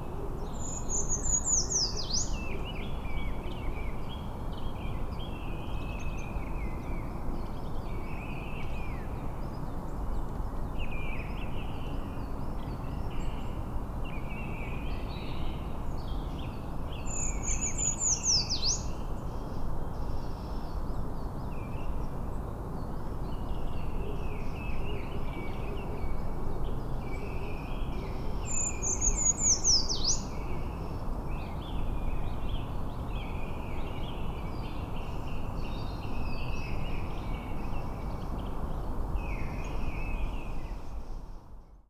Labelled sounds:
Eurasian Treecreeper (Certhia familiaris)